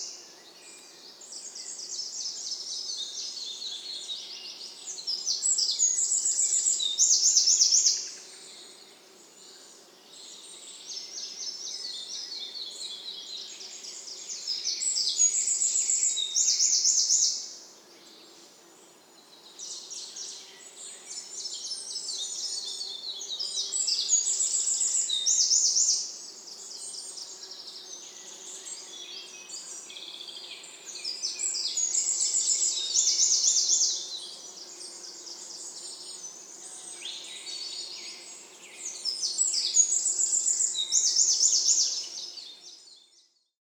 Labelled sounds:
Eurasian Wren (Troglodytes troglodytes)
- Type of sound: song